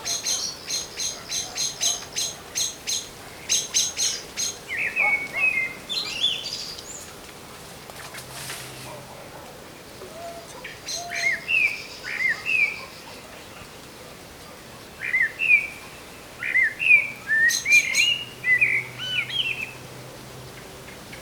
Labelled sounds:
Common Blackbird (Turdus merula)
- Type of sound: call, song
- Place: Santa Maria (near Tavira), Tavira, Faro, Portugal
- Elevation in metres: 10
- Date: 2019-04-10 20:11